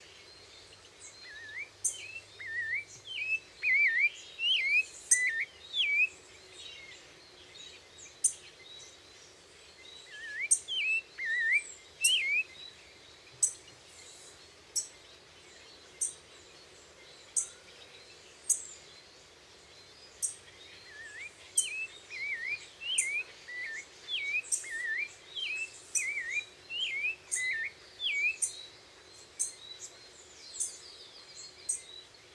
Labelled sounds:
Spectacled Thrush (Turdus nudigenis)
- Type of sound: song
- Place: Castries, St Lucia
- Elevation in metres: 20
- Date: 2005-07-04 07:30